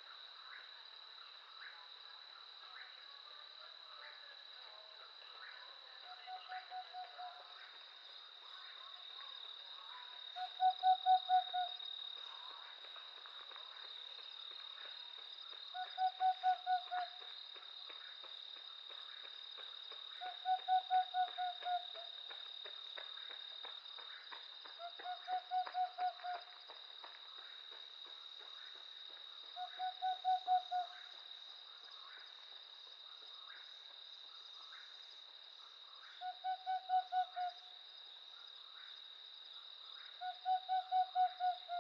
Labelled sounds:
Whiskered Screech Owl (Megascops trichopsis)
- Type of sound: song